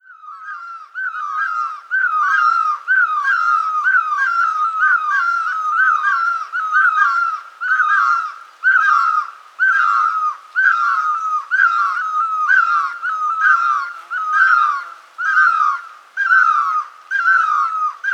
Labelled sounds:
Great Barbet (Psilopogon virens)
- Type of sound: song
- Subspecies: magnificus
- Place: Kakani, Sindhupalchok, Bagmati Province, Nepal
- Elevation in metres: 2000
- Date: 2023-03-30 13:23
- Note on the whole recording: Four birds singing from the same tree